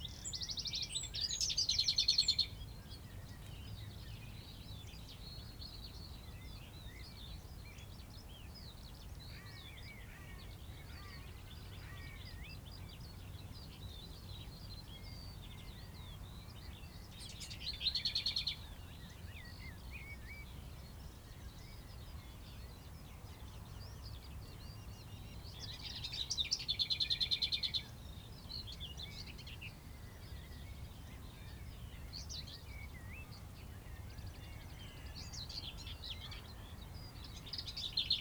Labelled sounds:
Lesser Whitethroat (Curruca curruca)
- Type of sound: song